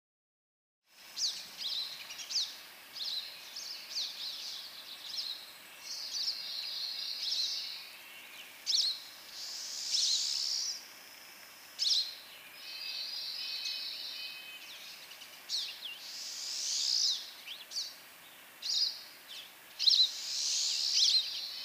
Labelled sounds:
Pine Siskin (Spinus pinus)
- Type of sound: call, song
- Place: Libby Creek Road, Libby, Montana, United States
- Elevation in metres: 900
- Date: 2011-06-04 09:16